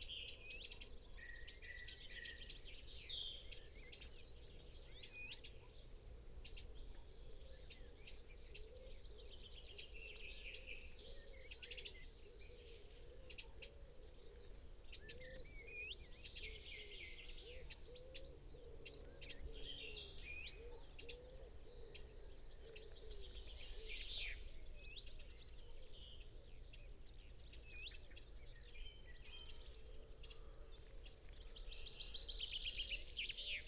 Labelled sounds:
Eurasian Wren (Troglodytes troglodytes)